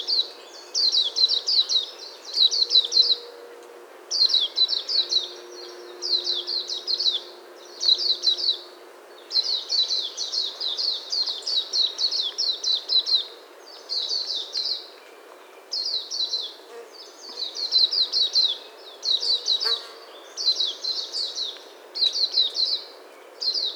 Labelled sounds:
Chestnut-flanked White-eye (Zosterops erythropleurus)
- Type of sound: song